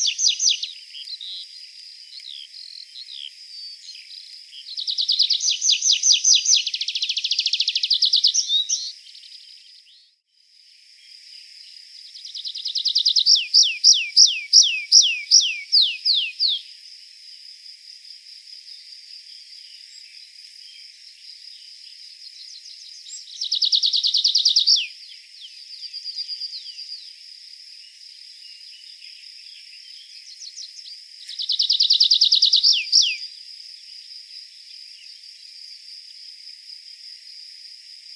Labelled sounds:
Tree Pipit (Anthus trivialis)
- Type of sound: song